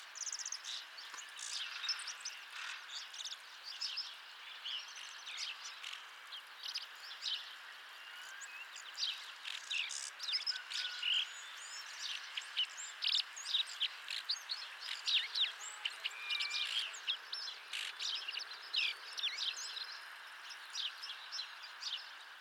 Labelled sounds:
Lark Sparrow (Chondestes grammacus)
- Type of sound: subsong
- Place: Iztapalapa (near Ciudad de México), Ciudad de México, Mexico
- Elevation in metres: 2200
- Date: 2022-02-16 08:00